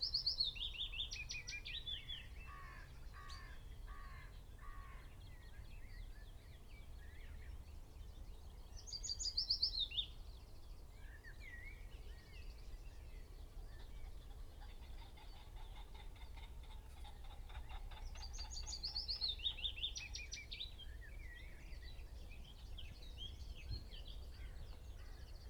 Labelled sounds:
Willow Warbler (Phylloscopus trochilus)
- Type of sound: song